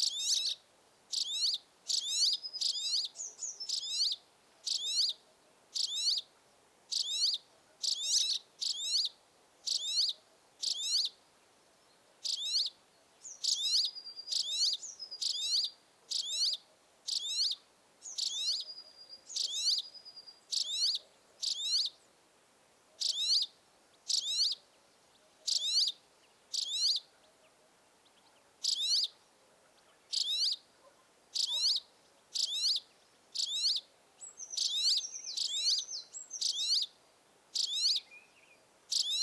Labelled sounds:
Rock Sparrow (Petronia petronia)